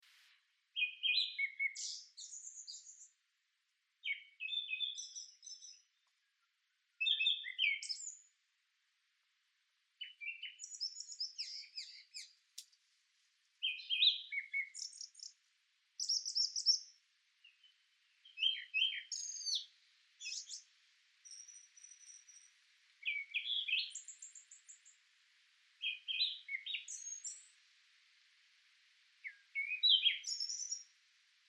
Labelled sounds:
Japanese Thrush (Turdus cardis)
- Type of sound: song
- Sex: male
- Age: adult
- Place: Haiwan Forest Park, Fengxian, Shanghai, China
- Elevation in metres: 0
- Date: 2020-05-24 12:14
- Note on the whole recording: BY TASCAM 70D & CICADA